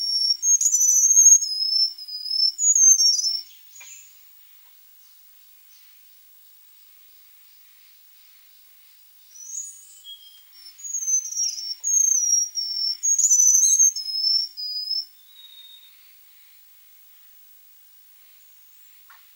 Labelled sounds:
Rufous-browed Flycatcher (Anthipes solitaris)
- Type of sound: song